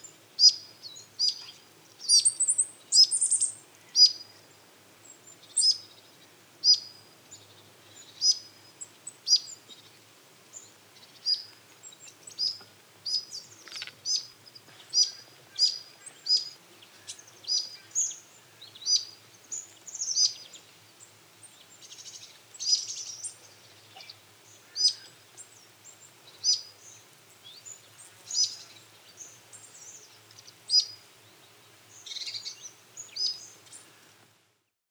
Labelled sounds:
Collared Flycatcher (Ficedula albicollis)
- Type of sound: call